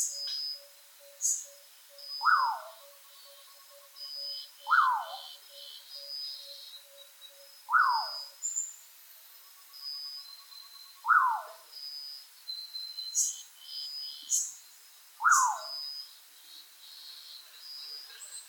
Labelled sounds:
Pauraque (Nyctidromus albicollis)
- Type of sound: song